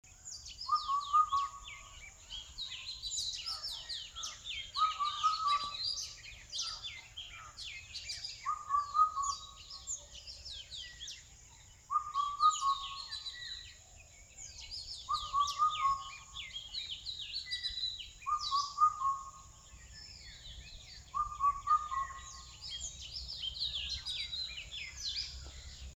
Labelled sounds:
Indian Cuckoo (Cuculus micropterus)
- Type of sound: call
- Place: Jankholi, Chitwan, Nepal
- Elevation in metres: 200
- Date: 2017-04-04 08:12
- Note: The Magpie Robins in the background are fighting